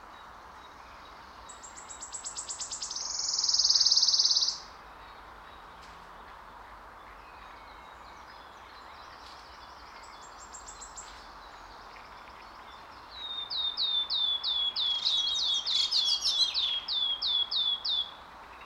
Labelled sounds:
Wood Warbler (Phylloscopus sibilatrix)
- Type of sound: song